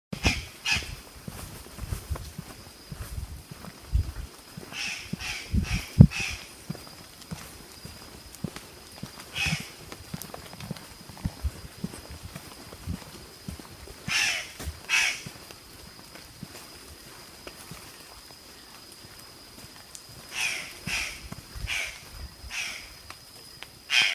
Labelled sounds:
Purplish Jay (Cyanocorax cyanomelas)
- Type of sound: song
- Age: adult
- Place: El Fuerte de Samaipata, Bolivia
- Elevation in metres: 1900
- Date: 2017-02-20 16:30